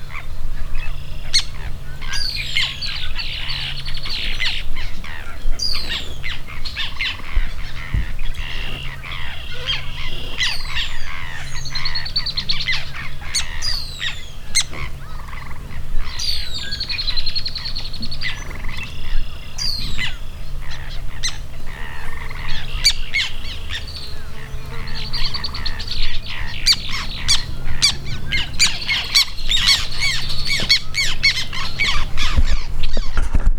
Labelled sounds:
Black Tern (Chlidonias niger)
- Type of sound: call